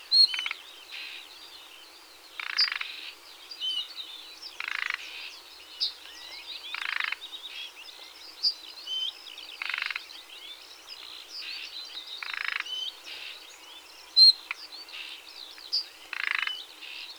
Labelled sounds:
Thrush Nightingale (Luscinia luscinia)